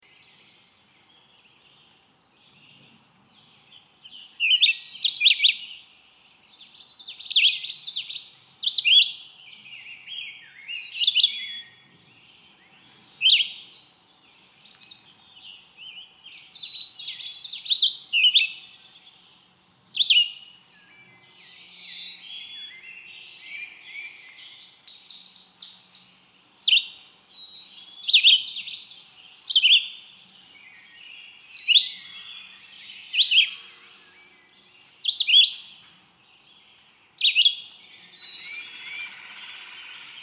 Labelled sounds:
Red-eyed Vireo (Vireo olivaceus)
- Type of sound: song
- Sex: male
- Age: adult
- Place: Downtown Hinsdale (near Hinsdale), Cheshire County, New Hampshire, United States
- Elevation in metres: 70
- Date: 2020-06-02 11:30